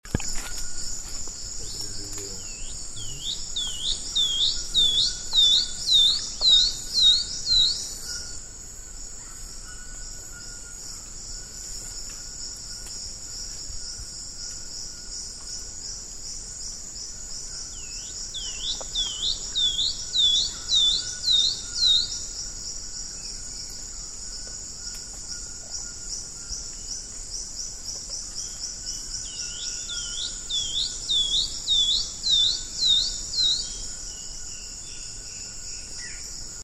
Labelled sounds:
Long-winged Antwren (Myrmotherula longipennis)
- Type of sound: song
- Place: Orellana, Ecuador
- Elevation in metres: 240
- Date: 2012-12-20 10:00